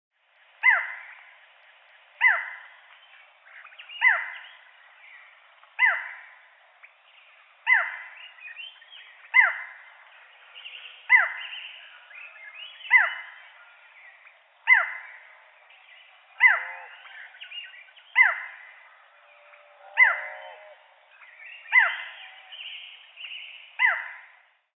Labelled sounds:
Barred Forest Falcon (Micrastur ruficollis)
- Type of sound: call
- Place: Volcan Lakes, Chiriqui province, Panama
- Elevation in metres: 1100
- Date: 2005-07-14